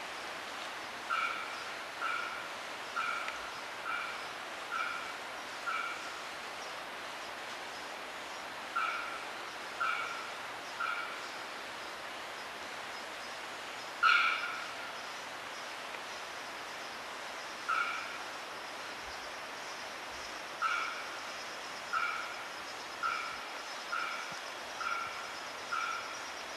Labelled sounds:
Bearded Bellbird (Procnias averano)